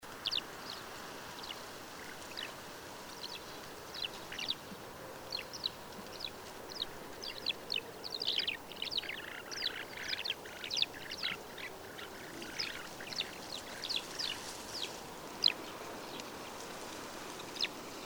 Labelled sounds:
Eurasian Skylark (Alauda arvensis)
- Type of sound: flight call
- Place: Estaràs, La Segarra, Catalunya, Spain
- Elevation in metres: 600
- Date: 2022-12-30 12:00
- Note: Windy. Small flock in flight